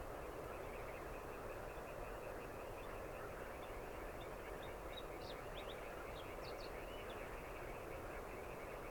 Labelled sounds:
Bluethroat (Luscinia svecica)
- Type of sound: song
- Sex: male
- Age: adult
- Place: Arrondissement de Quimper (near Plonéour-Lanvern), Finistere, Brittany, France
- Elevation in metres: 10
- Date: 2022-05-20 01:26